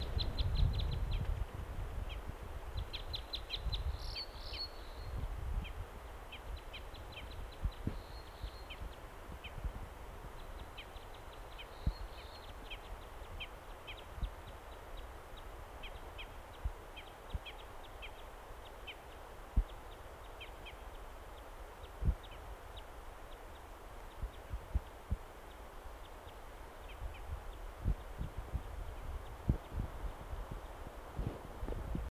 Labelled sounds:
Red Crossbill (Loxia curvirostra)
- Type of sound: m call
- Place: Abernethy Forest, Scotland, United Kingdom
- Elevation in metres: 250
- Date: 2017-02-26 00:00